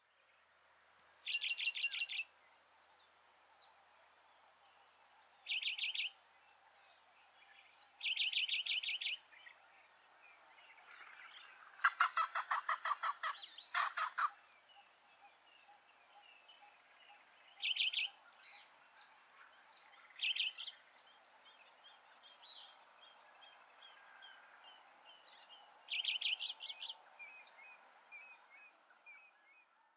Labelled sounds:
Sahel Bush Sparrow (Gymnoris dentata)
- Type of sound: call
- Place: Sandicoly (est), Fatick, Senegal
- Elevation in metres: 10
- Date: 2017-11-26 08:00